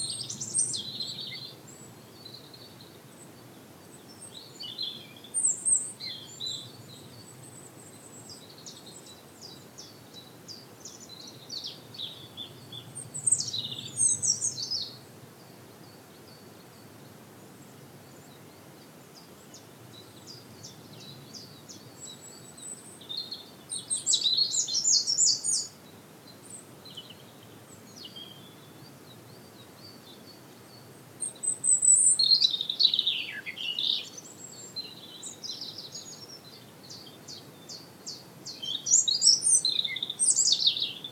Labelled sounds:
European Robin (Erithacus rubecula)